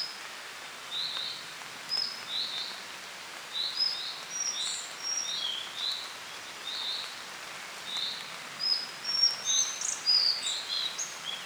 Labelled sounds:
Collared Flycatcher (Ficedula albicollis)
- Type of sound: song